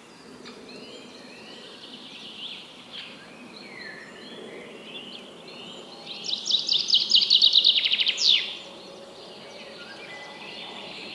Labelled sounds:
Common Chaffinch (Fringilla coelebs)
- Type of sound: song